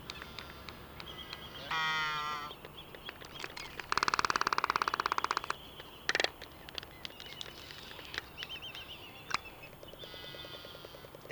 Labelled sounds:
Laysan Albatross (Phoebastria immutabilis)
- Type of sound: call, song, bill clappering
- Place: Sand Island Midway Atoll, United States
- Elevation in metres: 10
- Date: 1997-12-21 22:00